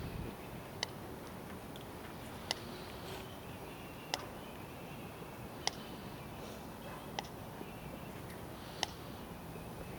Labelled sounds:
Eurasian Coot (Fulica atra)
- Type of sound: call
- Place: Enschede, Enschede, Overijssel, Netherlands
- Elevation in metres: 20
- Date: 2016-01-24 11:00